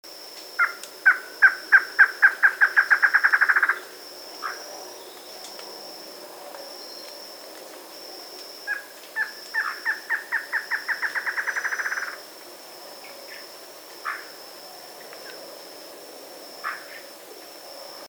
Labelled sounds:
Natterer's Slaty Antshrike (Thamnophilus stictocephalus)
- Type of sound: call, song
- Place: Comodoro, Mato Grosso, Brazil
- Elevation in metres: 550
- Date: 2003-04-02 06:50
- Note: Campinarana - male and female song - different pair from XC87739 / XC241613